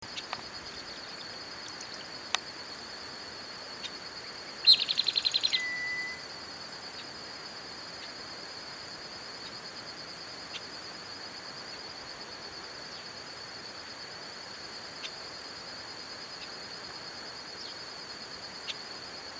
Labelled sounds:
Scarlet-headed Blackbird (Amblyramphus holosericeus)
- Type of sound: call, song
- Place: Içara, Içara, Santa Catarina, Brazil
- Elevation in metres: 50
- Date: 2011-07-13 07:30